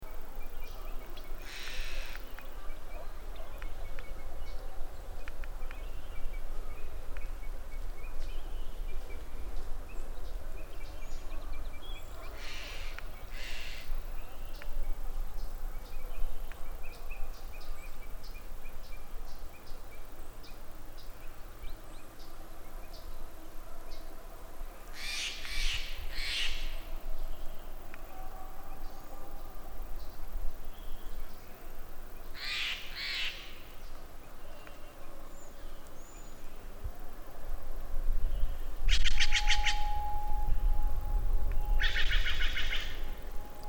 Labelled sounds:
Steller's Jay (Cyanocitta stelleri)
- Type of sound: call
- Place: Rocky Point Bird Observatory, Metchosin, Vancouver Island, BC, Canada
- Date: 2012-09-20 09:35
- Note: poor recording Recorded on a Marantz PMD661 recorder using a Sennheiser ME66 microphone